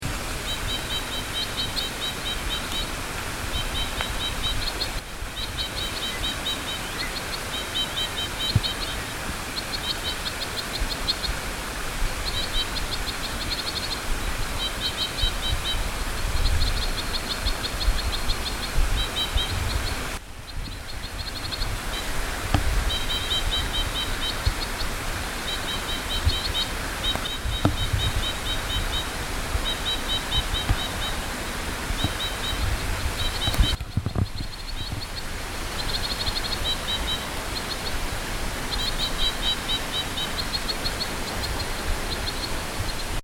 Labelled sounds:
Two-barred Crossbill (Loxia leucoptera)
- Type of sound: call, song
- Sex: female
- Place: Denali National Park Visitors Center, Alaska, United States
- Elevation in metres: 550
- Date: 2016-07-30 11:30
- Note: Bird was a female perched on tip of spruce tree about 40 m away and a few hundred meters from the visitor centre area. Recorded with Zoom H2N in wav format; level normalizer applied; converted to mp3